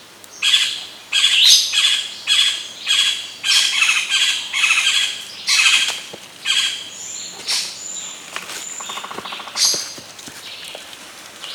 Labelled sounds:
Velasquez's Woodpecker (Melanerpes santacruzi)
- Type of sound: drumming, song
- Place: Parque Deininger, La Libertad, El Salvador
- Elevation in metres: 50
- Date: 2018-05-09 09:40
- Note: recording unmodified (other than cropping)